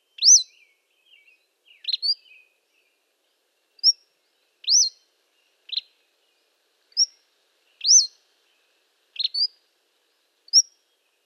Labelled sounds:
Cordilleran Flycatcher (Empidonax occidentalis)
- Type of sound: dawn song